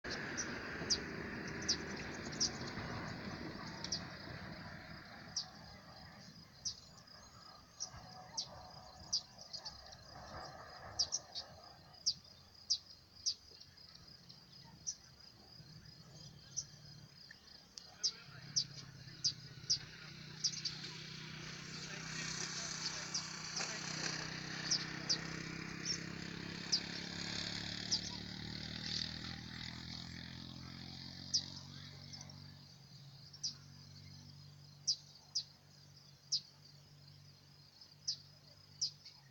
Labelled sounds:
Black Bishop (Euplectes gierowii)
- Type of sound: call
- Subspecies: friederichseni
- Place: oljoro arusha, Tanzania
- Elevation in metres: 1000
- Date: 2020-02-14
- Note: bird on top of a small bush